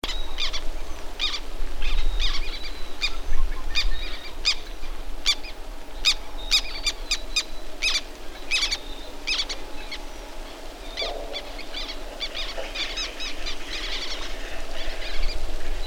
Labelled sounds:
Black Tern (Chlidonias niger)
- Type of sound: call
- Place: 3 km south of Fishing Lake, SK, Canada
- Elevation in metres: 3
- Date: 2013-06-04 18:57